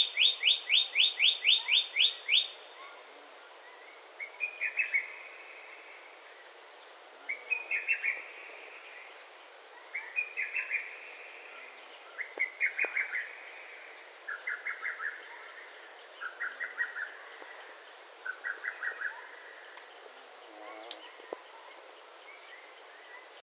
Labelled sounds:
Lesser Cuckoo (Cuculus poliocephalus)
- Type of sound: song